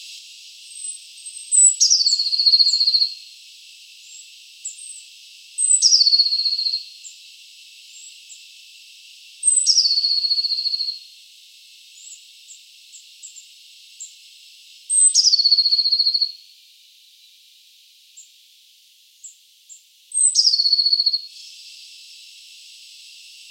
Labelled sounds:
Eurasian Blue Tit (Cyanistes caeruleus)
- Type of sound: song
- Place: Augsburg, Vogelmauer 13, Germany
- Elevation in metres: 480
- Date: 2016-01-25 10:00